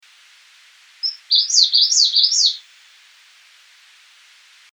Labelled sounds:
Davison's Leaf Warbler (Phylloscopus intensior)
- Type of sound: song
- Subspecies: muleyitensis
- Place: Doi Inthanon National Park, Thailand
- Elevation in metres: 1700
- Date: 2012-03-25